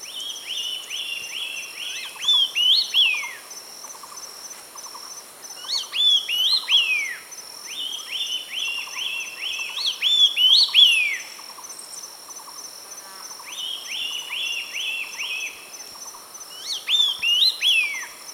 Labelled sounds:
Vietnamese Cutia (Cutia legalleni)
- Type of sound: song